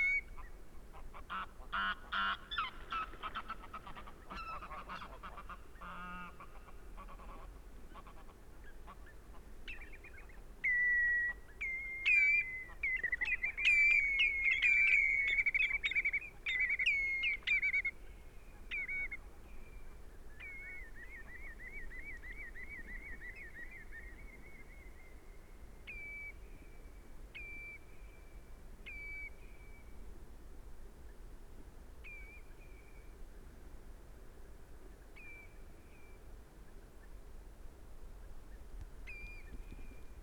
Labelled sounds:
Common Redshank (Tringa totanus)
- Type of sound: call